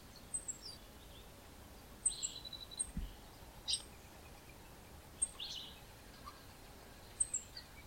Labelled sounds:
Forest Canary (Crithagra scotops)
- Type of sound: call
- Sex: male
- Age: adult
- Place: Makana Local Municipality (near Grahamstown), Western District, Eastern Cape, South Africa
- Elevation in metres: 440
- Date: 2021-05-15 11:00
- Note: The bird was preening and making the odd very soft, high-pitched contact call in between. Recorded it on the edge of a stream in late autumn